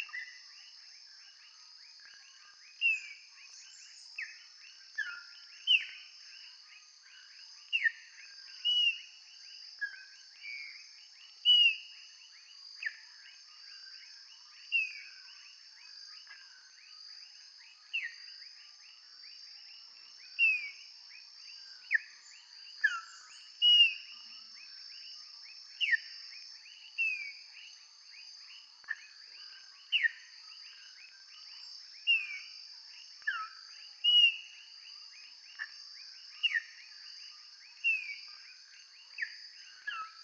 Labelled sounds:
Chopi Blackbird (Gnorimopsar chopi)